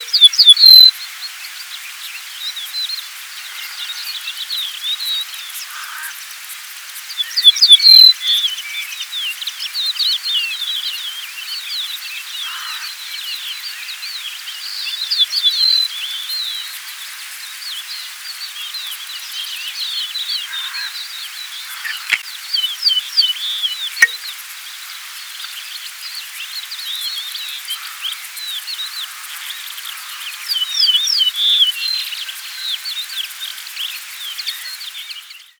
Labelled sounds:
Ortolan Bunting (Emberiza hortulana)
- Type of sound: song
- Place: Iraklio, Crete, Crete Region, Greece
- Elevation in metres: 1000
- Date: 2017-06-04 10:09